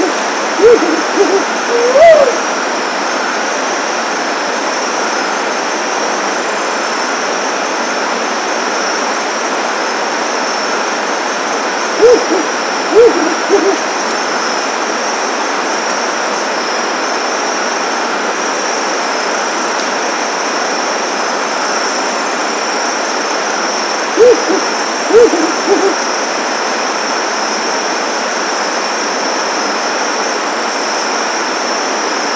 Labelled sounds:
African Wood Owl (Strix woodfordii)
- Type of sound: song